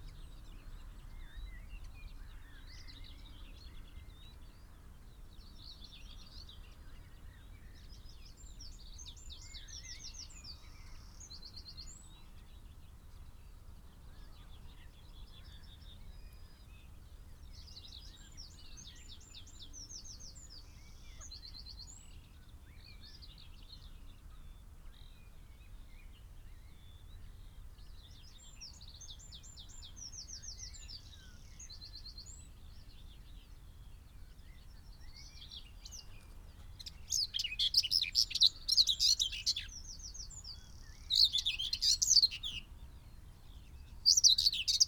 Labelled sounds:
Common Whitethroat (Curruca communis)
- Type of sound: song